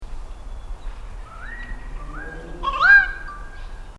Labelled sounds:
Pied Currawong (Strepera graculina)
- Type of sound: song
- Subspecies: graculina
- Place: Garigal National Park, NSW, Australia
- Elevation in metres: 100